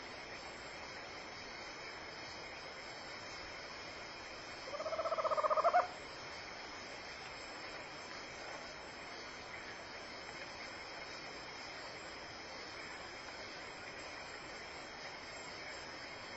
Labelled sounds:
Tropical Screech Owl (Megascops choliba)